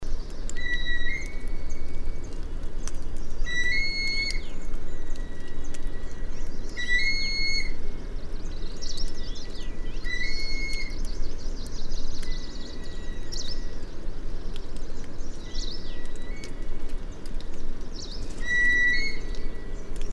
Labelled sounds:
Chinese Monal (Lophophorus lhuysii)
- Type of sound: song
- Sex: male
- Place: Wolong-Balangshan Rd, tunnel area, Sichuan, China
- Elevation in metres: 3500
- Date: 2014-06-12 08:00